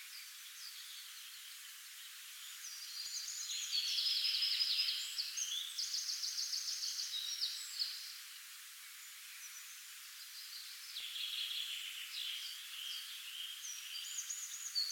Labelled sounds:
Eurasian Wren (Troglodytes troglodytes)
- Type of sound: song